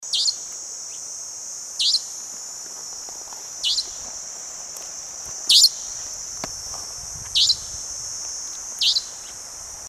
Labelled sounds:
Savanna Nightjar (Caprimulgus affinis)
- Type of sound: call, flight call
- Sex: male
- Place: Bhoringada, Amreli, Gujarat, India
- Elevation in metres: 110
- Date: 2016-05-15 17:30